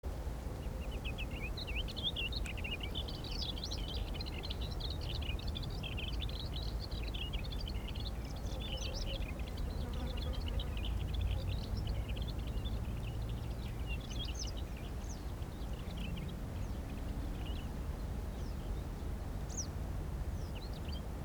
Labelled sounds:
Booted Warbler (Iduna caligata)
- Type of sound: song
- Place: Cheboksarskiy Rayon, Chuvashia, Russian Federation
- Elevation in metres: 140
- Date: 2018-06-18 11:00